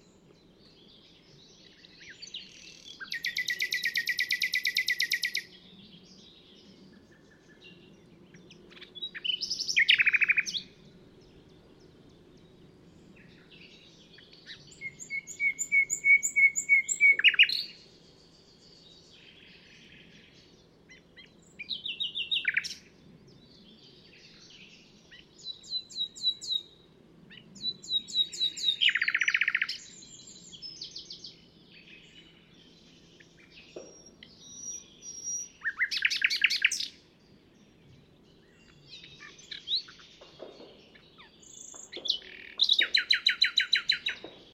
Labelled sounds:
Common Nightingale (Luscinia megarhynchos)
- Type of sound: song